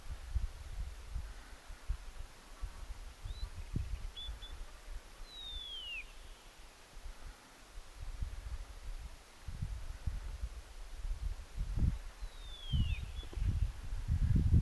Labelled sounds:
Eastern Long-billed Lark (Certhilauda semitorquata)
- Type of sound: call
- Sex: male, uncertain
- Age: adult
- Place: Zeekoegat mountain, Rouville, Free State, South Africa
- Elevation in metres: 1500
- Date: 2022-04-26 10:30
- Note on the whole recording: male giving dipping display when calling